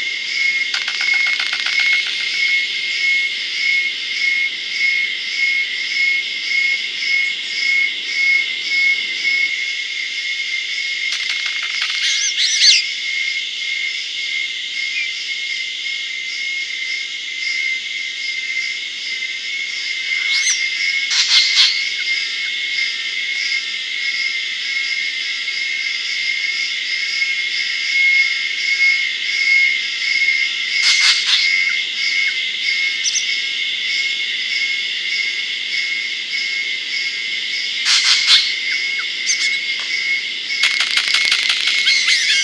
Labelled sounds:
Golden Bowerbird (Prionodura newtoniana)
- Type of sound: display